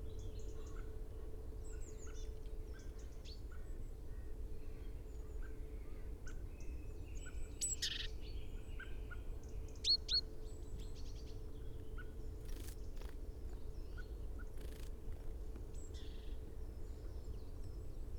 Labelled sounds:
Eurasian Blue Tit (Cyanistes caeruleus)
- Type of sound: call